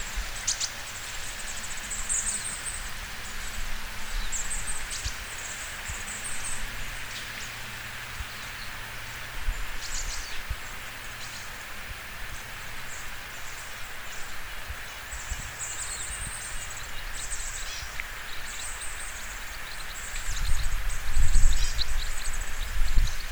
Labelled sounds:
American Bushtit (Psaltriparus minimus)
- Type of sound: call